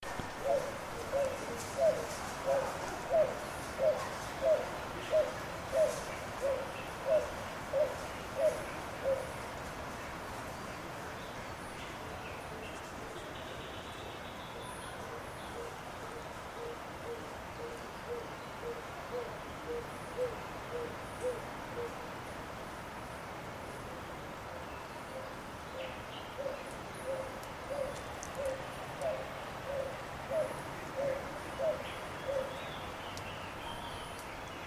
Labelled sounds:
Narina Trogon (Apaloderma narina)
- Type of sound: song
- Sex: female, male
- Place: Karura Forest, Nairobi, Kenya
- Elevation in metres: 1700
- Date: 2014-11-23 14:30